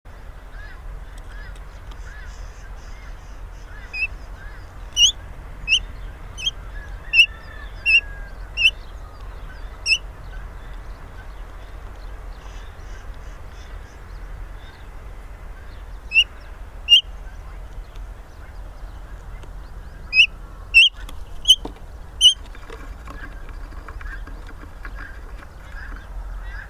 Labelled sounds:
Black-winged Kite (Elanus caeruleus)
- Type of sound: call, flight call
- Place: espartinas, sevilla, andalucía, Spain
- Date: 2017-01-13